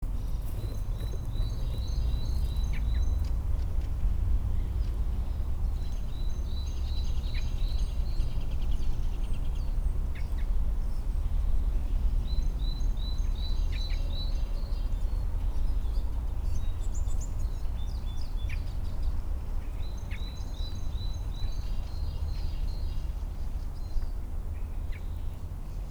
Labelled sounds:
Great Tit (Parus major)
- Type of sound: song
- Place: Noyabrsk, Gorod Noyabr'sk, Yamalo-Nenetskiy, Russian Federation
- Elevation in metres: 100
- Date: 2018-06-03 11:00